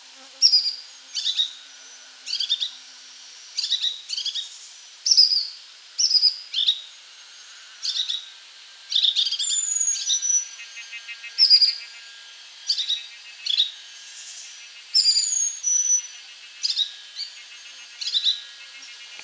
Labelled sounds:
Black-chinned Yuhina (Yuhina nigrimenta)
- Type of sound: call
- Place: 圣堂山风景区(SenTongSan Senic Area), Laibin, Guangxi, China
- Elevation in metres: 1700
- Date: 2022-07-27 10:51
- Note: Zoom F1 +sgh6 recorded. calls from a small flock